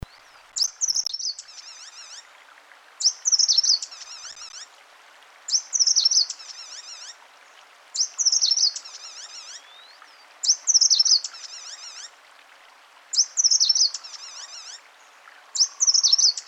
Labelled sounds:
Grey-sided Bush Warbler (Cettia brunnifrons)
- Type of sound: song
- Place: Gaoligongshan National Nature Reserve, China
- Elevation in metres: 1800
- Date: 2002-06-26 11:50
- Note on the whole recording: My notes do not indicate such, and many years after the recording was made, I must flag that the rhythm that this songsters displays sounds almost artificial. I therefore cannot fully guarantee that no plyaback was used. Possibly the playback occurred with the previous recording also from this location